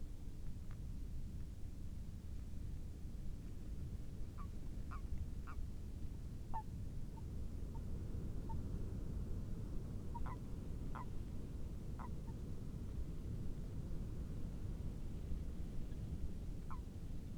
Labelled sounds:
Common Toad (Bufo bufo)
- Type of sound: advertisement call